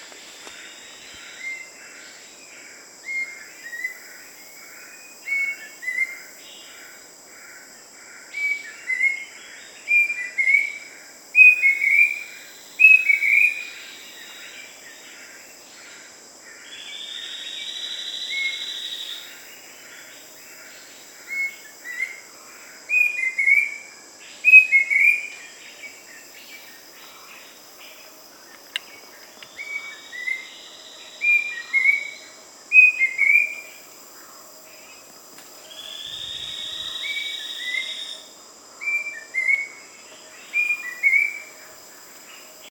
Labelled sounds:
Rusty-breasted Cuckoo (Cacomantis sepulcralis)
- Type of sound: song